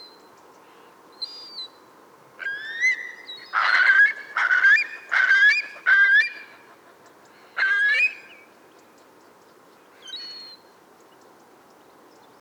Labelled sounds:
Eurasian Curlew (Numenius arquata)
- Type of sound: flight call
- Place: Goulven, Finistère, Bretagne, France
- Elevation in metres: 0
- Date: 2014-08-24